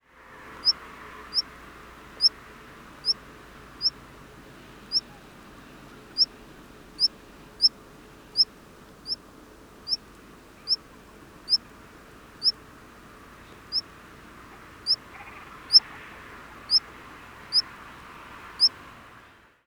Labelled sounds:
Black Redstart (Phoenicurus ochruros)
- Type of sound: call
- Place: Holme Moss, West Yorkshire, England, United Kingdom
- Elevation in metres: 500
- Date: 2022-11-16 08:46
- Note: Perched on heather in open moorland. Up to three have been present in the area since at least late August